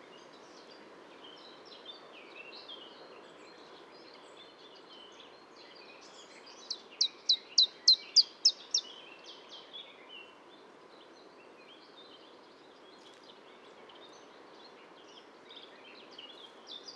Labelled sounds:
Iberian Chiffchaff (Phylloscopus ibericus)
- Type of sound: song